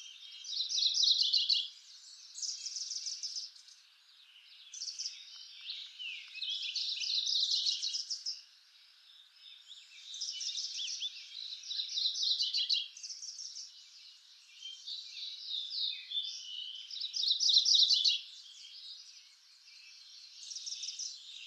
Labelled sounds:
MacGillivray's Warbler (Geothlypis tolmiei)
- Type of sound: song